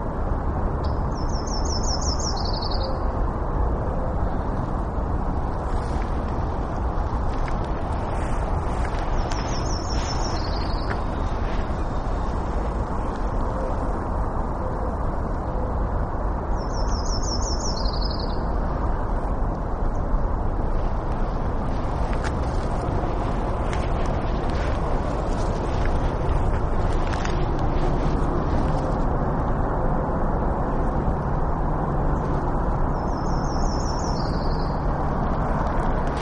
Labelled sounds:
Myrtle Warbler (Setophaga coronata)
- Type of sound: song